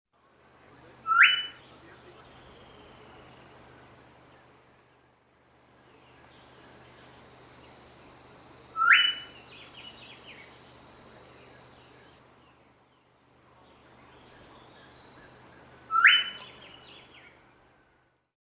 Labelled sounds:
Pale-browed Tinamou (Crypturellus transfasciatus)
- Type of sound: song
- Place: Loja: 2 km E of Macará, Ecuador
- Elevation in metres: 550